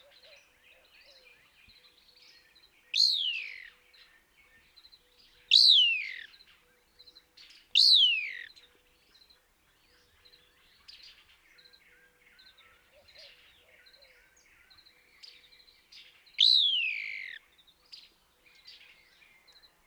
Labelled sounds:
Couch's Kingbird (Tyrannus couchii)
- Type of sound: call